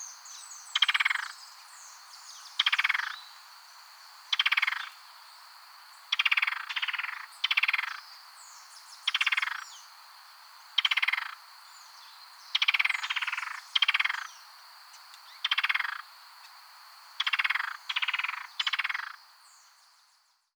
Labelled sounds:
Slaty Spinetail (Synallaxis brachyura)
- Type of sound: song